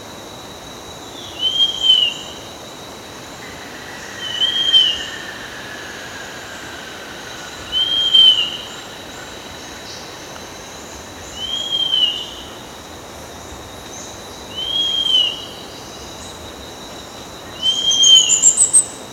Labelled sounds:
Tawny-crowned Greenlet (Tunchiornis ochraceiceps)
- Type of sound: song